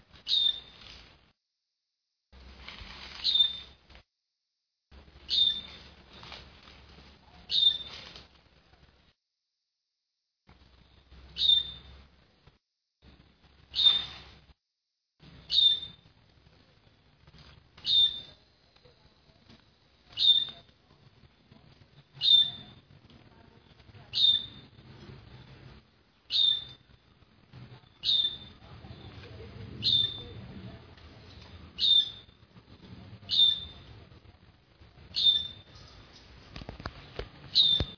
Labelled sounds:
Grey-headed Bulbul (Brachypodius priocephalus)
- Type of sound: call
- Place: Ranewadi, Sindhudurg, Maharashtra, India
- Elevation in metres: 130
- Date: 2018-05-18 17:30
- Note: I played call of the bird, to which this individual responded. The call was slightly modified to remove noisy part. Bird was perched right above me and I recorded call using smartphone app. Bird remain perched for over 5 minutes at height of around 7 meters off the ground under the canopy